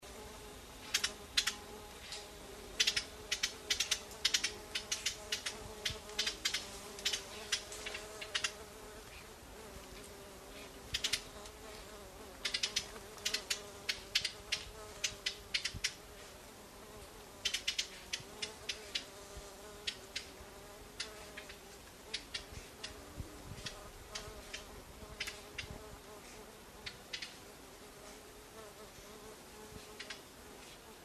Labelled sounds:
Bar-winged Wood Wren (Henicorhina leucoptera)
- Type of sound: alarm call
- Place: Sector El Zarza, Cordillera del Cóndor (Zamora Chinchipe), Ecuador
- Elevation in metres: 1600
- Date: 2012-11-11 10:00
- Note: Un par de individuos, alterados por mi presencia moviendose muy cerca (1,5 m) en unos arbustos de 3 metros de alto. Esta especie únicamente puede ser registrada en esta zona en las partes altas (+ - 1600 m o altitudes superiores), siendo algo común. Inmediatamente debajo de esta altitud parece ser remplazada por Henicorhina leucophrys la cual es abundante a los 1500 m mientras que a esta altitud no se registra H leucoptera